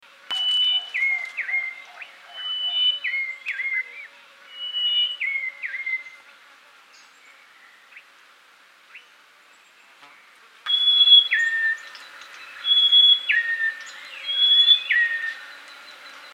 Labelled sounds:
Rubeho Warbler (Scepomycter rubehoensis)
- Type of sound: call, song
- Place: Kilosa, Morogoro Region, Tanzania
- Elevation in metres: 1900
- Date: 2017-10-14 12:37